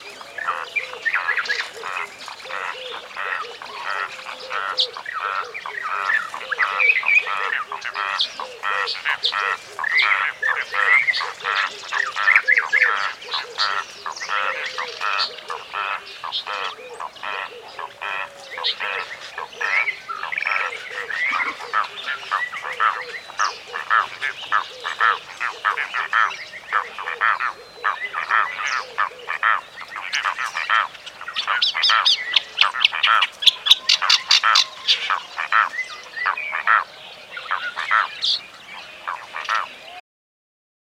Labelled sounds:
Blue Korhaan (Eupodotis caerulescens)
- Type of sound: call
- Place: Emthanjeni Local Municipality, Bo-Karoo, Northern Cape, South Africa
- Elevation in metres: 1300
- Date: 2020-10-19 06:00